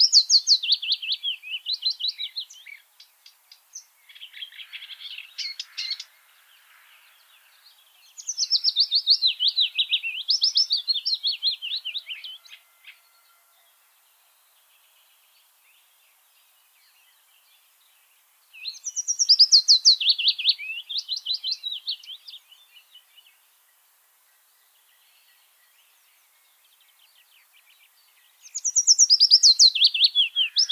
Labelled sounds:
Willow Warbler (Phylloscopus trochilus)
- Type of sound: song